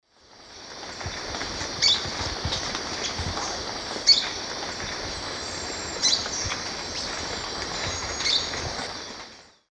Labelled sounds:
Plain-winged Antwren (Myrmotherula behni)
- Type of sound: calls
- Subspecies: behni
- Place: Napo: 3 km NW Guagua Sumaco, Ecuador
- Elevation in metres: 1260
- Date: 2002-03-19